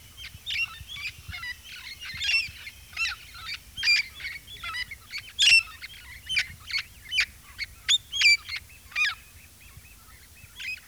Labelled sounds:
Red-lored Amazon (Amazona autumnalis)
- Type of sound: call